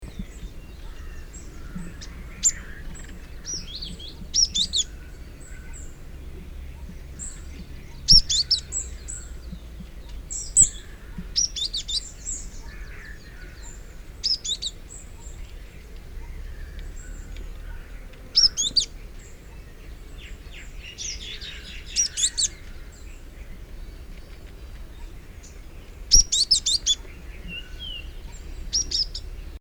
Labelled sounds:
Cinereous Tit (Parus cinereus)
- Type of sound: call, feeding call
- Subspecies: stupae
- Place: Ramdara, Pune, Maharashtra, India
- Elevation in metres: 600
- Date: 2014-09-19 09:54